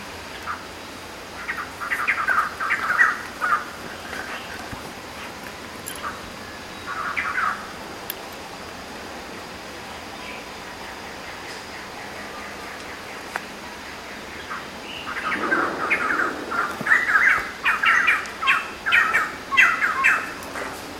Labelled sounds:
Red-tailed Leaflove (Phyllastrephus scandens)
- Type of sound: song
- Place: Semuliki Forest NP, Uganda
- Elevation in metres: 700
- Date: 2013-02-26 09:00